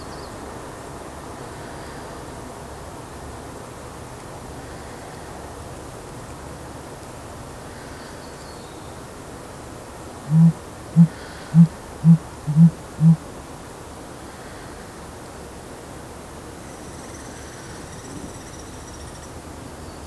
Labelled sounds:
Sooty Grouse (Dendragapus fuliginosus)
- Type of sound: song